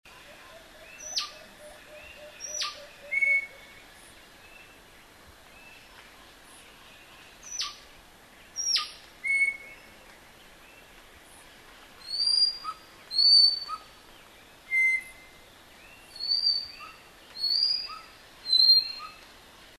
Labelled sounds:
Rufous-naped Bellbird (Aleadryas rufinucha)
- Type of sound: song
- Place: 'Ambua Lodge', Southern Highlands, Papua New Guinea
- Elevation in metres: 2100
- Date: 2008-07-26 11:00